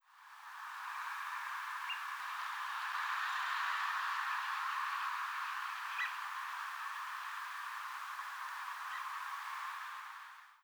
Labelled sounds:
Eurasian Wigeon (Mareca penelope)
- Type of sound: flight call, nocturnal flight call
- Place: Feuguerolles-Bully (Feuguerolles bourg), Calvados, Normandie, France
- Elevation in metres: 60
- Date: 2023-02-05 02:08